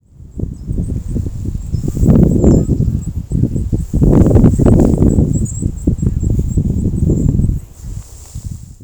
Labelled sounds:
Goldcrest (Regulus regulus)
- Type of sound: call
- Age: adult
- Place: Noordwijk, Noordwijk, South Holland, Netherlands
- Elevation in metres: 0
- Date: 2021-10-18 11:00